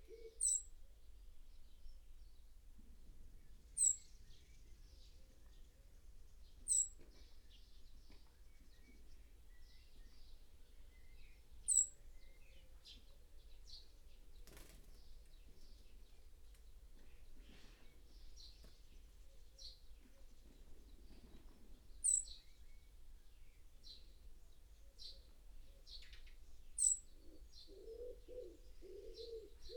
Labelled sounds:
Eurasian Wren (Troglodytes troglodytes)
- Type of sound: call